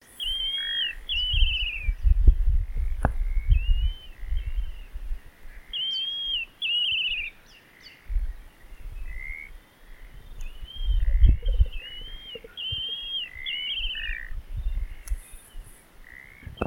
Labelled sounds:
Montane Nightjar (Caprimulgus poliocephalus)
- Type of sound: song
- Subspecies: guttifer
- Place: Luwalo-area, Ndundulu forest, Udzungwa Mts., Tanzania
- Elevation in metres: 1950
- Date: 2015-09-14 18:30
- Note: Two birds calling in upland valley below camp, one mobile. Noise reduction applied (Audacity)